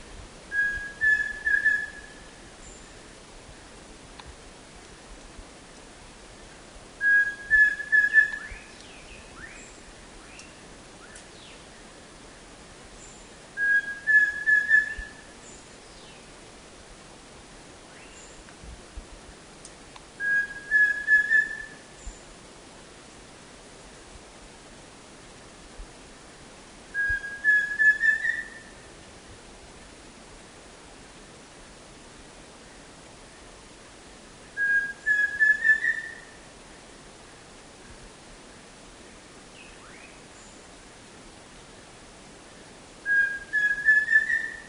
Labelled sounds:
Pheasant Cuckoo (Dromococcyx phasianellus)
- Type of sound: song
- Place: Reserva El Jaguar, Jinotega, Nicaragua
- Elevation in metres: 1300
- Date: 2014-02-21 11:30